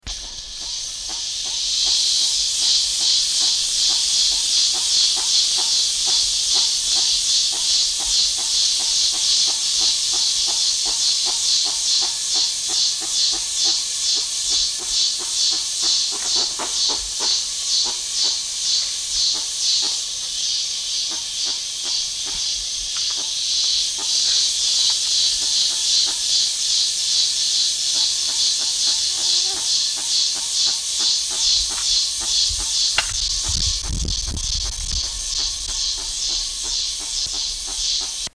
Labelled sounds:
Rusty-margined Guan (Penelope superciliaris)
- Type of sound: call
- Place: Mbaracayu Forest Nature Reserve, Paraguay
- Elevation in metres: 230
- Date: 1997-12-05
- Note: Previously published on AVoCet as AV8155. Certainty: 100%. ID determined by: not specifically indicated; recordist normally sees birds recorded and indicates if any question. GPS: estimate from Google Earth